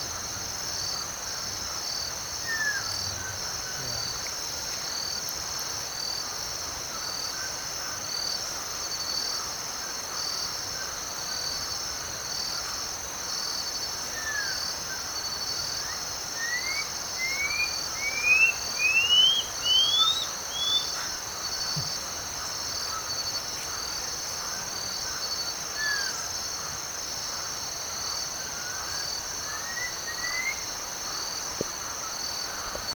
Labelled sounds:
Red-throated Piping Guan (Pipile cujubi)
- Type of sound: call